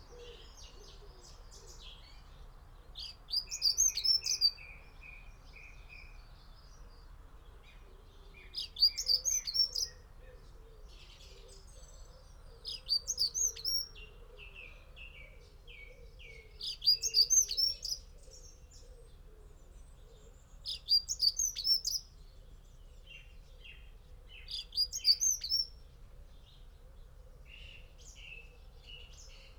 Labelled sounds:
Dunnock (Prunella modularis)
- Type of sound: song